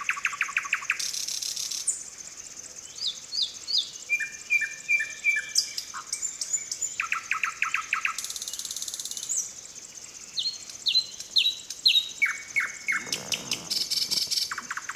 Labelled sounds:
Thrush Nightingale (Luscinia luscinia)
- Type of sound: song